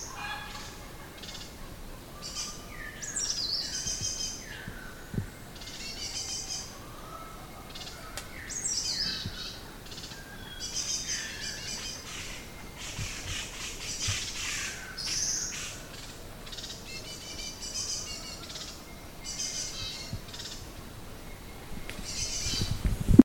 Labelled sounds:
White-bellied Erpornis (Erpornis zantholeuca)
- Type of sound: call